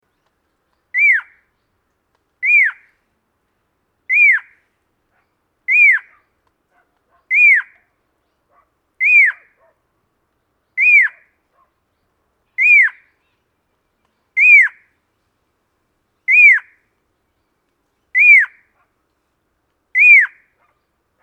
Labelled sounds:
Ocellated Tapaculo (Acropternis orthonyx)
- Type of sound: song
- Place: Acanama, Loja, Ecuador
- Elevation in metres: 3000
- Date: 2013-02-02 11:30
- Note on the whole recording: natural vocalization; song from an unseen bird perched low in roadside temperate forest